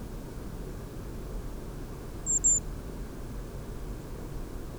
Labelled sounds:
Golden-crowned Kinglet (Regulus satrapa)
- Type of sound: nocturnal flight call
- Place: Township Of Cavan Monaghan (near Millbrook), Peterborough County, Ontario, Canada
- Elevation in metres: 260
- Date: 2022-10-04 02:30